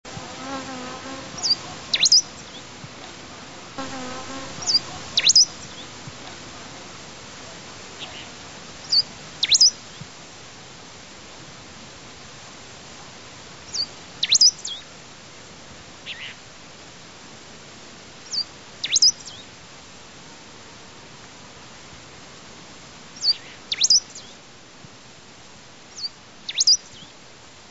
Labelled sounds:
Serra Finch (Embernagra longicauda)
- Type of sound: song
- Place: Serra do Cipo, Minas Gerais, Brazil
- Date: 1997-09-15